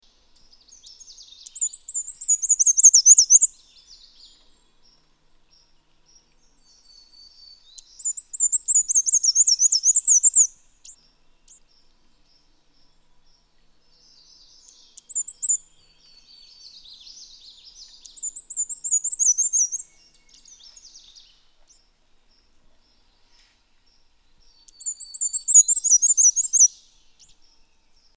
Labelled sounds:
Black-and-white Warbler (Mniotilta varia)
- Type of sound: song
- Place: Moscovic Road, Aroostook Co., Maine, United States
- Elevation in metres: 230
- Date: 2011-05-29 09:20
- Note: natural vocalization; alternate song